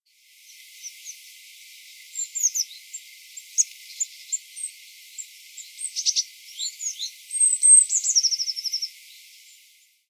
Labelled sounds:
Eurasian Blue Tit (Cyanistes caeruleus)
- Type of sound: call
- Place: Moetjen, Rehm-Flehde-Bargen, Dithmarschen, Schleswig-Holstein, Germany
- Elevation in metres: 0
- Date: 2013-03-02 09:58
- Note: In some shrubs between extended reeds of a degenerated bog. Sound was trapped